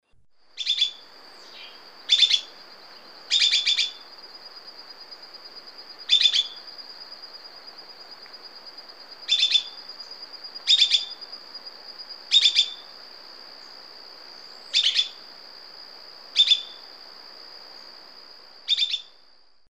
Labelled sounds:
Zeledon's Antbird (Percnostola zeledoni)
- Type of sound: alarm call
- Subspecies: berlepschi
- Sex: female
- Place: Pichincha: Mindo area, Ecuador
- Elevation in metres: 1300